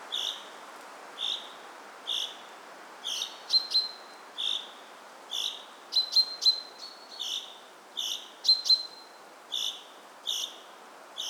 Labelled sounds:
Common Chaffinch (Fringilla coelebs)